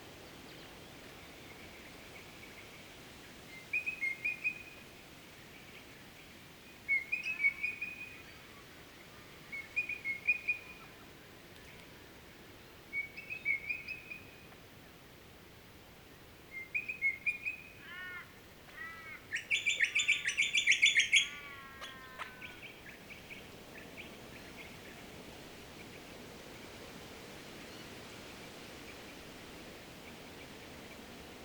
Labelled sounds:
Crimson Rosella (Platycercus elegans)
- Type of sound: call, song
- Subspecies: subadelaidae
- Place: Ikara-Flinders Ranges National Park, South Australia, Australia
- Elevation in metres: 420
- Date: 2022-05-21 06:30